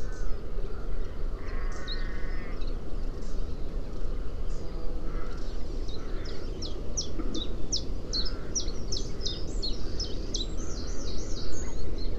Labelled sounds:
Common Chiffchaff (Phylloscopus collybita)